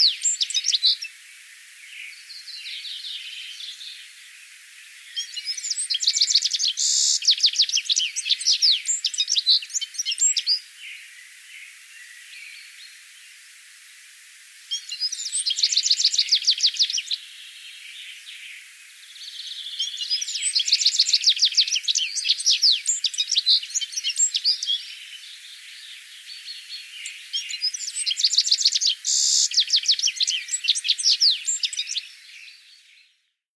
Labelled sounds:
Citril Finch (Carduelis citrinella)
- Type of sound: song